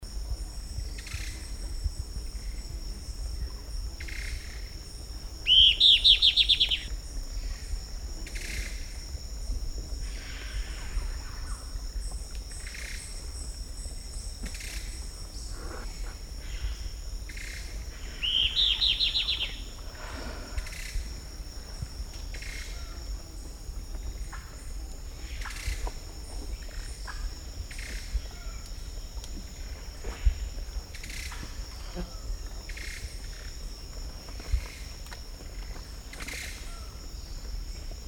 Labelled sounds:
Yellow-crowned Elaenia (Myiopagis flavivertex)
- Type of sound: call
- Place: Sucumbíos: 'La Selva Jungle Lodge', n bank Río Napo, Ecuador
- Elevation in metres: 230
- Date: 2003-11-19 09:35
- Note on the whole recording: Várzea forest